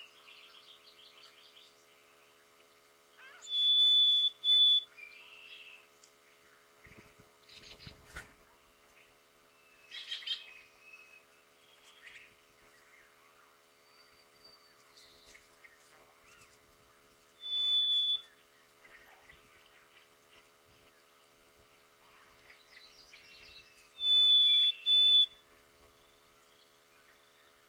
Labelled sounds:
Harris's Sparrow (Zonotrichia querula)
- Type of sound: song